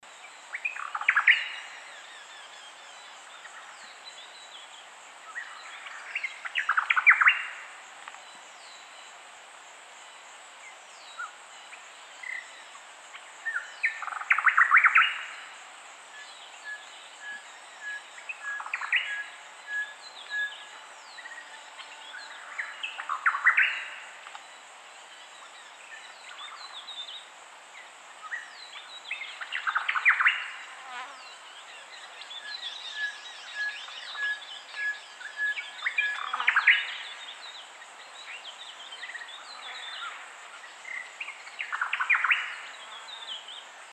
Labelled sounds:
Eastern Nicator (Nicator gularis)
- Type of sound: call
- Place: Arabuko-Sokoke Forest, Kenya
- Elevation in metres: 60
- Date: 2018-12-04 08:10